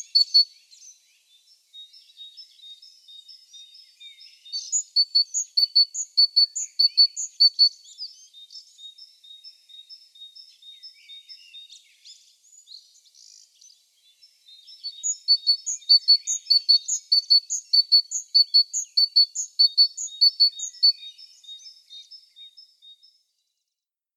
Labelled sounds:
Great Tit (Parus major)
- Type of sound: song